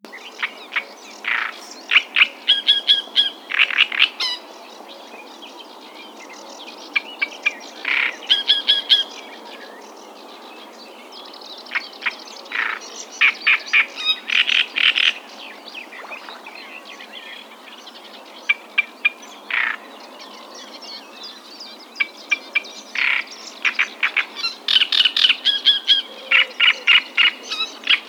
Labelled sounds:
Great Reed Warbler (Acrocephalus arundinaceus)
- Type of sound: song
- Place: Buxières-sous-les-Côtes, Meuse, Grand Est, France
- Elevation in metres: 220
- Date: 2017-04-23 09:30